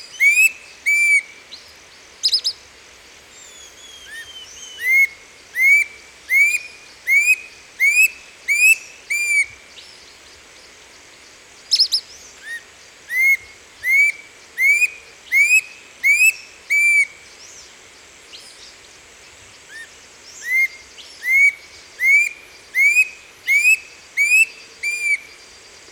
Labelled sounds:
Grey-hooded Attila (Attila rufus)
- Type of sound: song